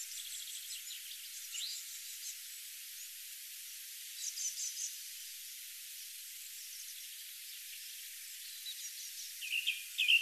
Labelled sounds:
Song Thrush (Turdus philomelos)
- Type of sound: song